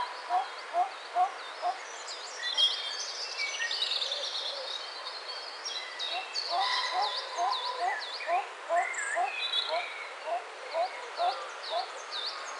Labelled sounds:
Common Pheasant (Phasianus colchicus)